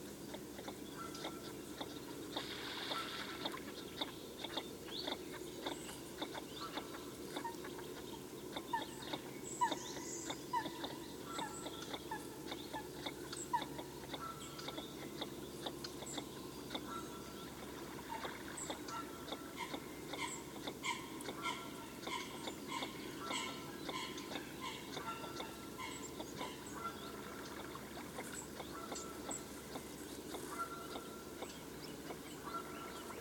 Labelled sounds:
Northern Shoveler (Spatula clypeata)
- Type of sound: call
- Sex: male
- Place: Forêt Domaniale de Rambouillet (near Les Bréviaires), Yvelines, Île-de-France, France
- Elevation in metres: 170
- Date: 2021-04-08 08:00